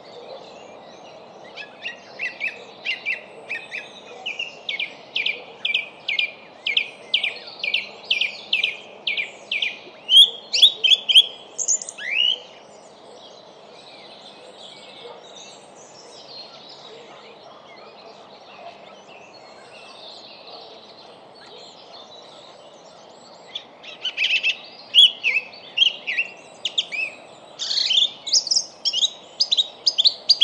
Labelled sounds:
Song Thrush (Turdus philomelos)
- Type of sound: song